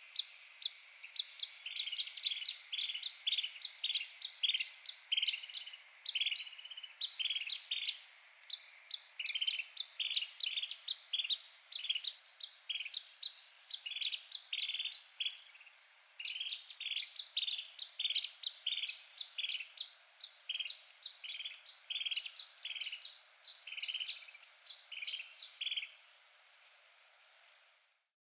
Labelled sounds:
Pygmy Nuthatch (Sitta pygmaea)
- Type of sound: call